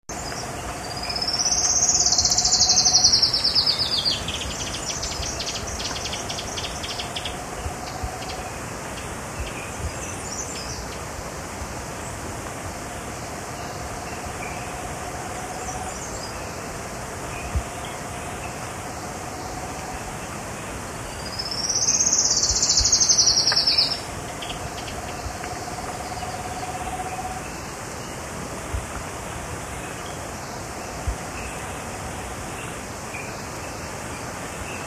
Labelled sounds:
Pale-legged Warbler (Myiothlypis signata)
- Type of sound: call, song, song calls
- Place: Bolivia Cochabamba: 1 km NE Saila Pata, Ayopaya range, Bolivia
- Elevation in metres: 3200
- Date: 1997-10-16 6:26